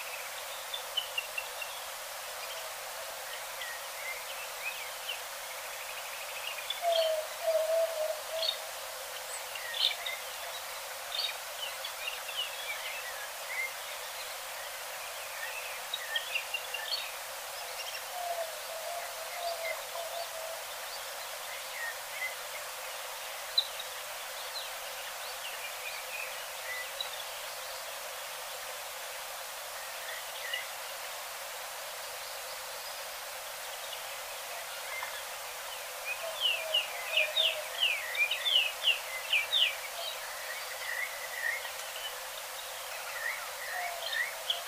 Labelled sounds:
Yellow-legged Tinamou (Crypturellus noctivagus)
- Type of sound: song